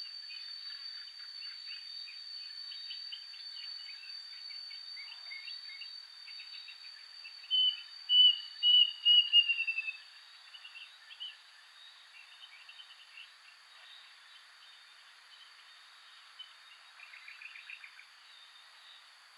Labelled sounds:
Plaintive Cuckoo (Cacomantis merulinus)
- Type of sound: song